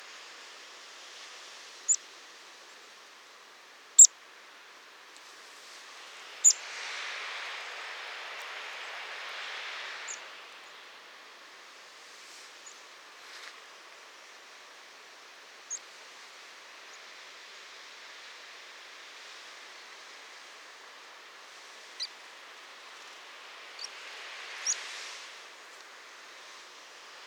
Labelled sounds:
Meadow Pipit (Anthus pratensis)
- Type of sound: flight call
- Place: Île-de-Sein, Finistère, Bretagne, France
- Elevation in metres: 0
- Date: 2019-10-08 09:00